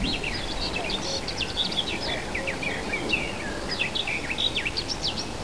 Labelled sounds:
Garden Warbler (Sylvia borin)
- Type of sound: song
- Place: Klingavälsåns utlopp, Harlösa, Eslöv Municipality, Skåne County, Sweden
- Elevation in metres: 20
- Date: 2022-05-29 07:32